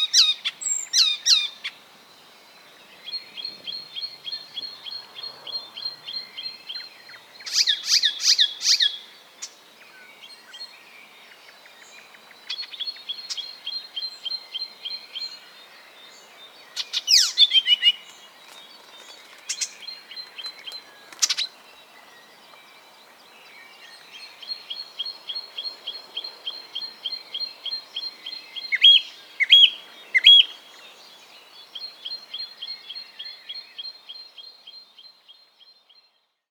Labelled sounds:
Icterine Warbler (Hippolais icterina)